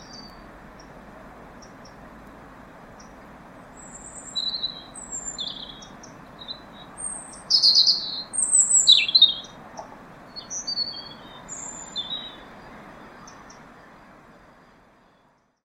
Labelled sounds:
European Robin (Erithacus rubecula)